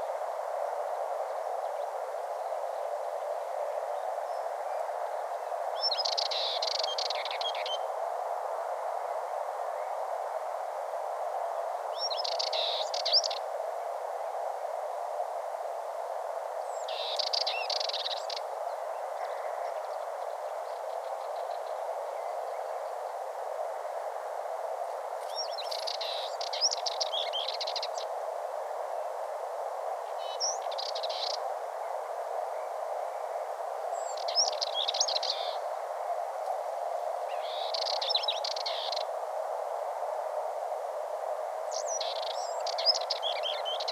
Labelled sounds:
Dartford Warbler (Curruca undata)
- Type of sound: song